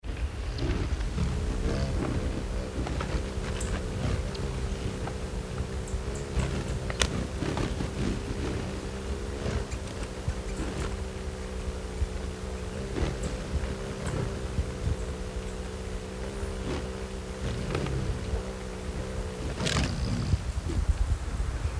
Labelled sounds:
White-bellied Woodstar (Chaetocercus mulsant)
- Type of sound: hum
- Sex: female
- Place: Zamora-Chinchipe: Reserva Tapichalaca, Ecuador
- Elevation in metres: 2450
- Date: 2004-02-02 09:00
- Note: At feeders at house on clearing in humid forest